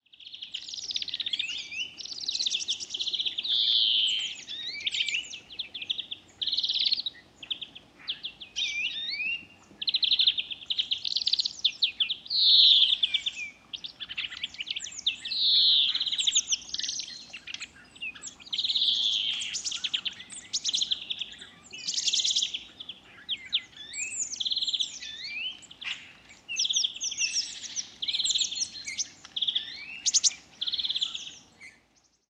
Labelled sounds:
European Greenfinch (Chloris chloris)
- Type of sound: call, song
- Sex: male
- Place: Bådahällan, Umeå Municipality, Västerbotten County, Sweden
- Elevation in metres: 0
- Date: 2023-02-06 09:00
- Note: SNR 39dB (ISO/ITU)